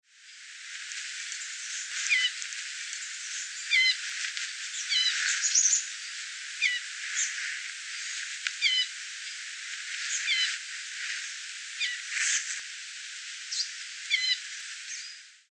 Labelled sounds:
Grey-backed Camaroptera (Camaroptera brevicaudata)
- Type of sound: call
- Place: Gwassi Hills, Kenya
- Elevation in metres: 2200
- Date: 2015-10-29 08:30
- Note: id not 100%. Possibly Cinnamon Bracken Warbler